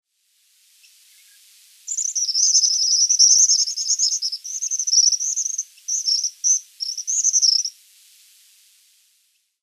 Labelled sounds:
Tropical Kingbird (Tyrannus melancholicus)
- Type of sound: song
- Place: Saladillo, Buenos Aires, Argentina